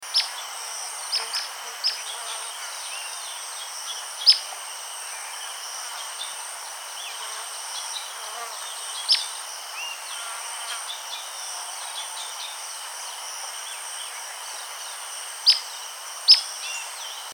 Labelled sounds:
Little Bee-eater (Merops pusillus)
- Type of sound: call
- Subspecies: meridionalis
- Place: Dzalamyama - s of lodge nr dambo, Central Region, Malawi
- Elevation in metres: 1200
- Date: 2015-11-26 16:02